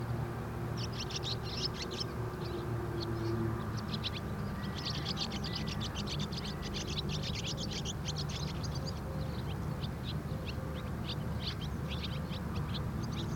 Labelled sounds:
Barn Swallow (Hirundo rustica)
- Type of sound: flight call
- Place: Coudray, Mayenne, Pays de la Loire, France
- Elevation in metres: 70
- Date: 2021-08-27 07:30